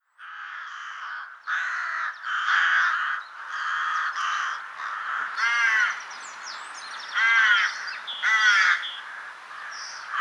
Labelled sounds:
Rook (Corvus frugilegus)
- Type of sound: call, song
- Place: Ten Post, Ten Boer, Groningen, Netherlands
- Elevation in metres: 0
- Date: 2019-03-30 10:16